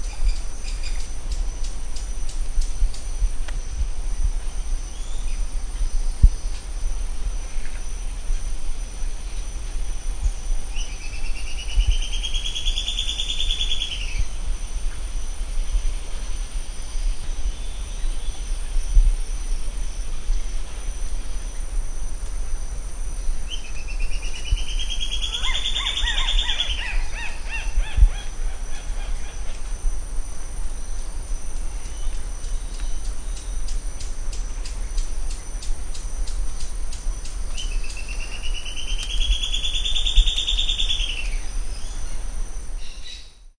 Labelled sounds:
Silvered Antbird (Sclateria naevia)
- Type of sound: song